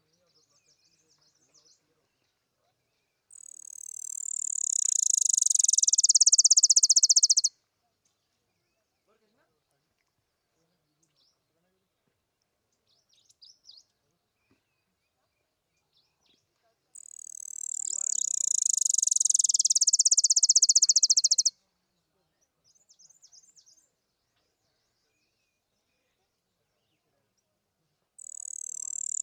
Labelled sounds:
Buff-barred Warbler (Phylloscopus pulcher)
- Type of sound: song